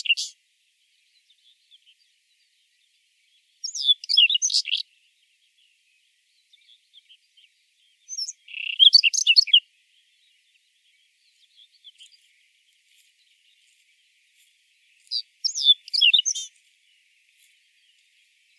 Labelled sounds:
Whinchat (Saxicola rubetra)
- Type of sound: song